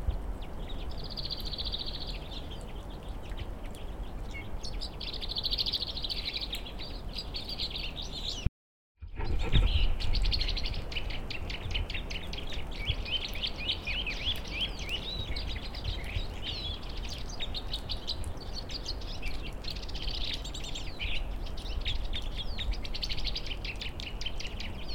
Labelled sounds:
Two-barred Crossbill (Loxia leucoptera)
- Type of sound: song